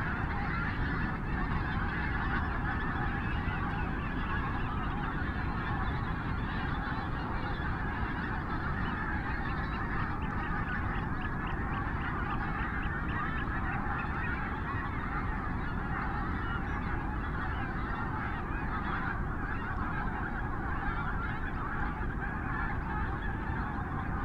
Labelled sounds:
Pink-footed Goose (Anser brachyrhynchus)